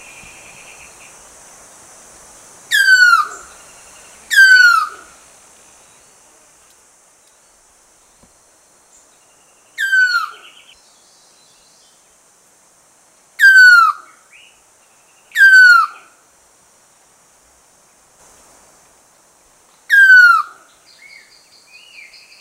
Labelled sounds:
Red-breasted Coua (Coua serriana)
- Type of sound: song